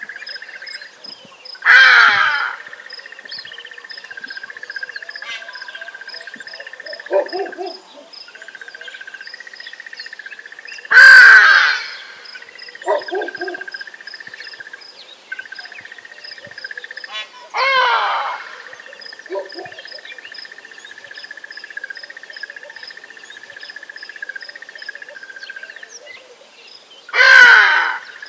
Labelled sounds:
Hadada Ibis (Bostrychia hagedash)
- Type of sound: call
- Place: City of Matlosana (near Hartbeesfontein), Southern DC, North West, South Africa
- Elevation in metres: 1500
- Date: 2021-01-30 07:30
- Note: Between two steep hille in valley, causing echo. Could be young bird as call is strange. From a small farm yard